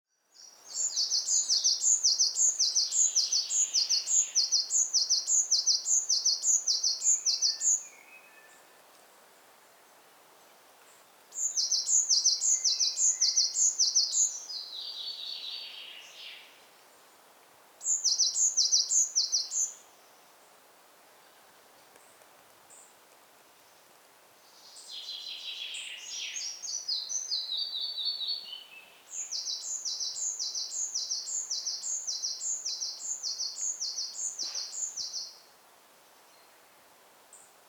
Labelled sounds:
Eurasian Blue Tit (Cyanistes caeruleus)
- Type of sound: song
- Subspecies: raddei
- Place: Tovidarreh, Mazandaran Province, Iran
- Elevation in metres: 1400
- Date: 2022-04-20 11:00